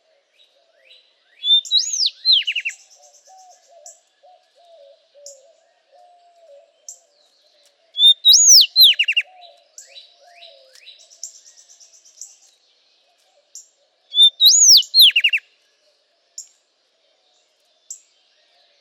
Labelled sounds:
Happy Wren (Pheugopedius felix)
- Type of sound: song